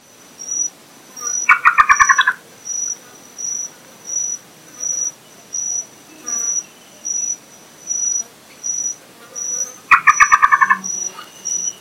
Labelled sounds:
Slaty Spinetail (Synallaxis brachyura)
- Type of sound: song
- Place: PRN Barbas -Bremen // Sendero Yarumal, Colombia
- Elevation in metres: 1700
- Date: 2020-10-03 11:30